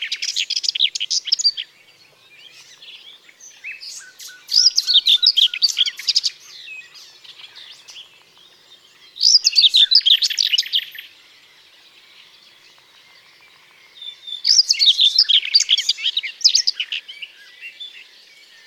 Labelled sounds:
Common Whitethroat (Curruca communis)
- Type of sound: song